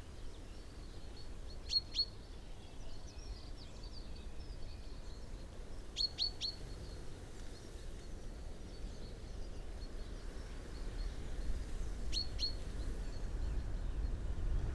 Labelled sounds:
Song Thrush (Turdus philomelos)
- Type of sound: song